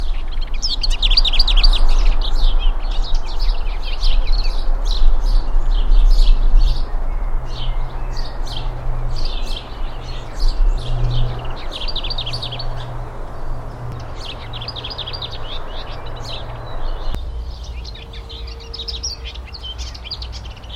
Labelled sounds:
Lesser Whitethroat (Curruca curruca)
- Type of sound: song
- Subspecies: curruca
- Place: Nationalpark Mols Bjerge (near Ronde), Syddjurs Municipality, Central Denmark Region, Denmark
- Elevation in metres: 30
- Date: 2014-05-21 07:00
- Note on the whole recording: The genetic analysis concludes that it had mitochondrial DNA belonging to Sylvia curruca curruca even though its song was very similar to blythi. Read about the record here: Sylvia curruca blythi